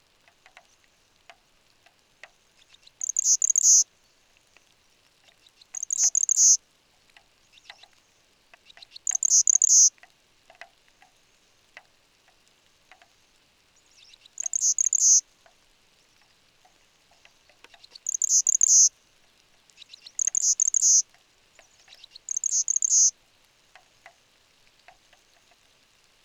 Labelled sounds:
West Himalayan Bush Warbler (Locustella kashmirensis)
- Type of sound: song